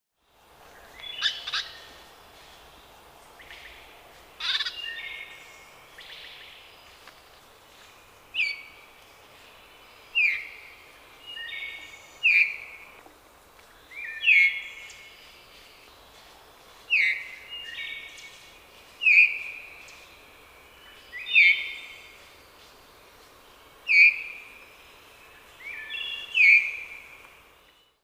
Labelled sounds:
Veery (Catharus fuscescens)
- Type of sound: alarm call
- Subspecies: pulichorum
- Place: Coberly Sods, Randolph Co., West Virginia, United States
- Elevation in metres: 860
- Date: 2010-05-02 7:30